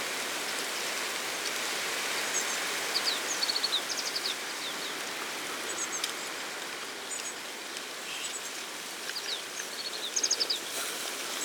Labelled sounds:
Azure Tit (Cyanistes cyanus)